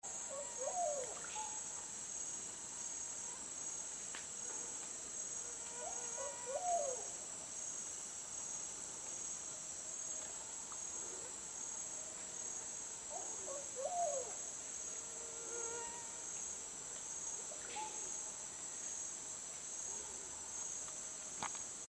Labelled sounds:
Plumbeous Pigeon (Patagioenas plumbea)
- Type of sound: song
- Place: San José de Payamino, Loreto, Orellana, Ecuador
- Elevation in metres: 300
- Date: 2019-03-20 10:00